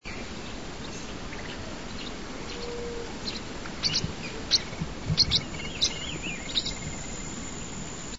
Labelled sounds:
Cobalt-rumped Parrotlet (Forpus xanthopterygius)
- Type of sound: song
- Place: 'Blue-throated Macaw lodge', Bolivia
- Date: 2000-10-06